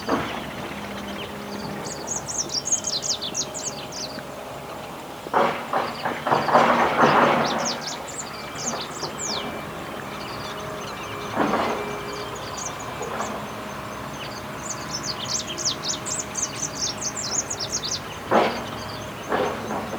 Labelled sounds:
Reichenow's Seedeater (Crithagra reichenowi)
- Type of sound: call
- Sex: male
- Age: adult
- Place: Gwassi South (near Magunga), Gwassi, Homa Bay County, Kenya
- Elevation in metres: 1200
- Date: 2023-06-02 07:00